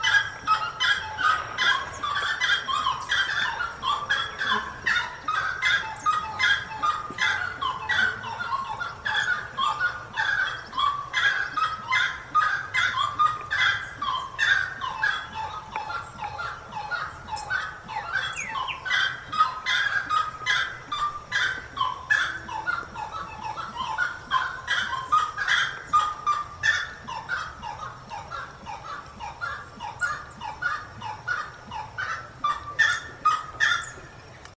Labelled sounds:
Grey-cowled Wood Rail (Aramides cajaneus)
- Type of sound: song